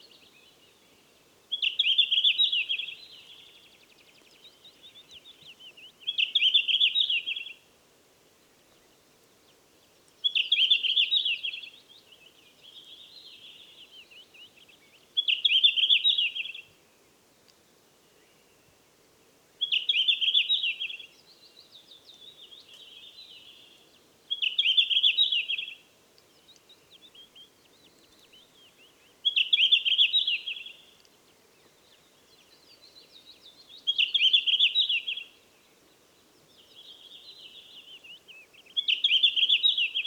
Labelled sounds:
Red-flanked Bluetail (Tarsiger cyanurus)
- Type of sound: song
- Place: Iivaara, Kuusamo, Finland
- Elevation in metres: 380
- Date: 2008-06-07 03:12
- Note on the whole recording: First bird of two (second XC644039)